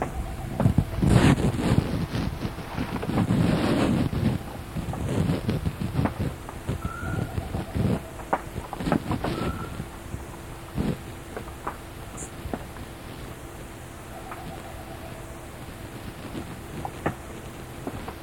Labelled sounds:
White-throated Screech Owl (Megascops albogularis)
- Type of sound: song
- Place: Sumaco, Camp 3, Provincia de Napo, Ecuador
- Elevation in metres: 2800
- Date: 2004-04-14 19:00